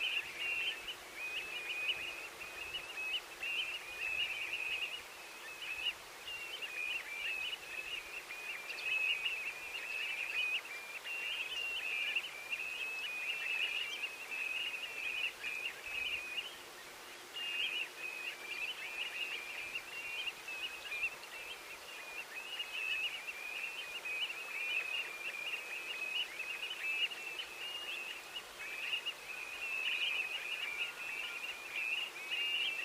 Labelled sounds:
Common Ringed Plover (Charadrius hiaticula)